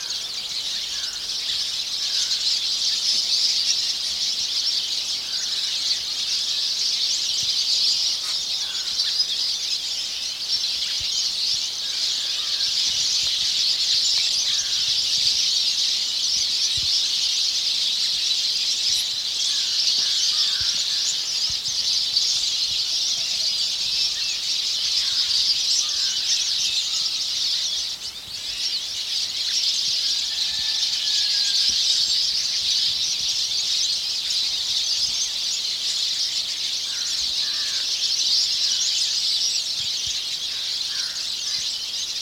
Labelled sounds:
Tibetan Serin (Spinus thibetanus)
- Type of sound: call
- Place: Godawari Botanical Garden, Nepal
- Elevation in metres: 1500
- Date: 1987-01-19 10:45
- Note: More than 50 together in tall trees above stream, inside the gardens